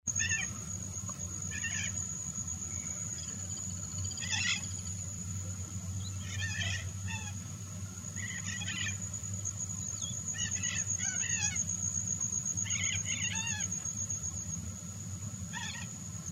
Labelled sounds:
Blue-winged Macaw (Primolius maracana)
- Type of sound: flight call
- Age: adult
- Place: Ilha do Lisboa, Mundaú Lagoon, Maceió, Alagoas, Brazil
- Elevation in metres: 0
- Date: 2021-05-05 08:30